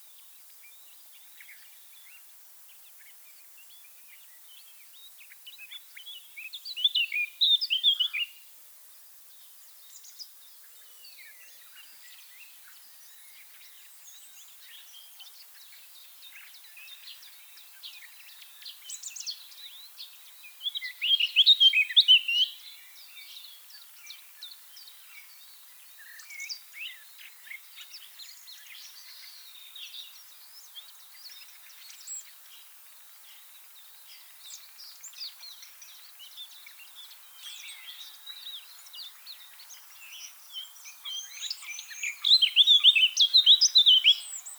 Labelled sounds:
Eurasian Blackcap (Sylvia atricapilla)
- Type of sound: song